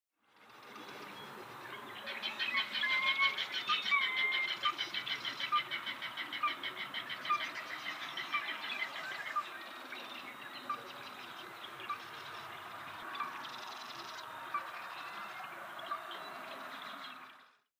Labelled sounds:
Sora (Porzana carolina)
- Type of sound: call
- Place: Vendel Road, Salton Sea NWR, Brawley, Imperial County, California, United States
- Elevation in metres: -70
- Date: 2013-03-13 07:10